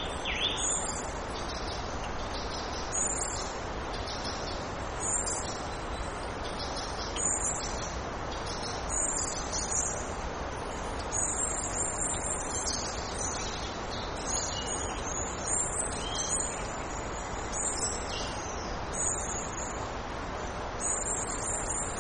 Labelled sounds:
Ochre-breasted Tanager (Chlorothraupis stolzmanni)